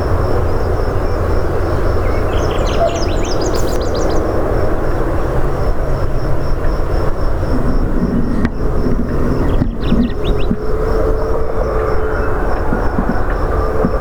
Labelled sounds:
Kirtland's Warbler (Setophaga kirtlandii)